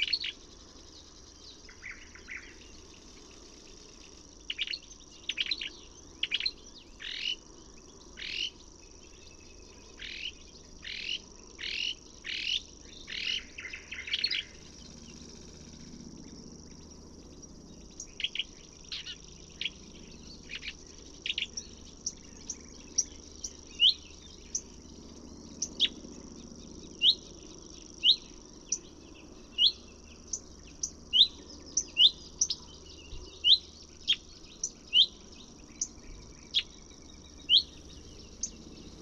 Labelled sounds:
Marsh Warbler (Acrocephalus palustris)